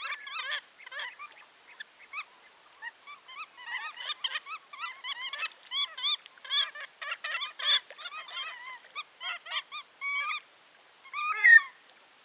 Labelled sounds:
Hooded Grebe (Podiceps gallardoi)